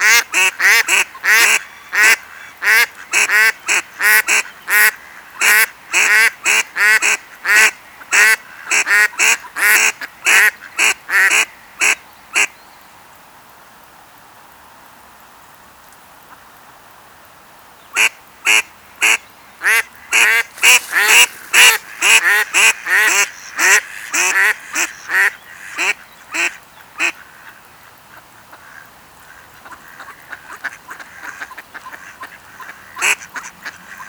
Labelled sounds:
Mallard (Anas platyrhynchos)